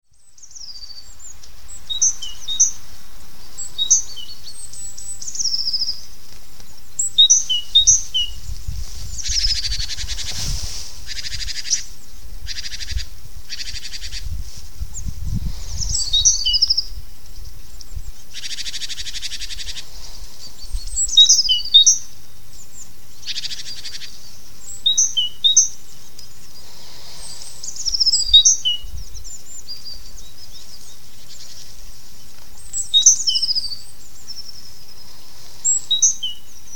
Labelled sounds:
Great Tit (Parus major)
- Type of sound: alarm call, call
- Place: Ruotila, Kouvola, Kymenlaakso, Finland
- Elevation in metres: 40
- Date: 2014-02-17 09:51